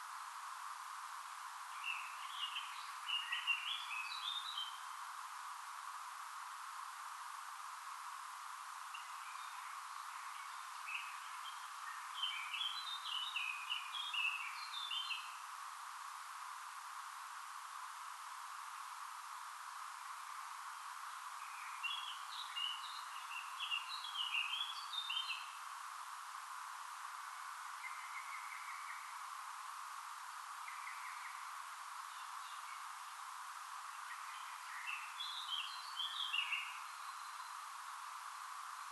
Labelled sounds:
Eurasian Blackcap (Sylvia atricapilla)
- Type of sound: song